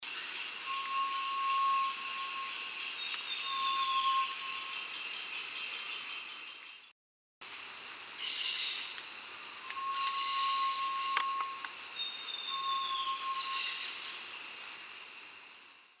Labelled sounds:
White-throated Tinamou (Tinamus guttatus)
- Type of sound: song
- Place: Reserva Extrativista Alto Juruá. Foz do Tejo, Brazil
- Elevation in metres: 220
- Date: 1999-09-26 09:10